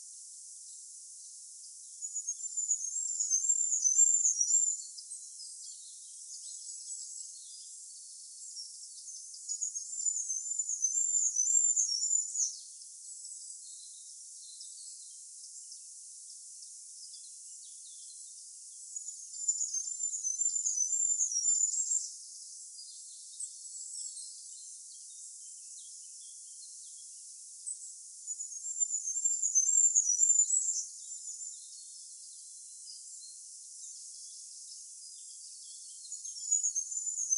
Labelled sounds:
Goldcrest (Regulus regulus)
- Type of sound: song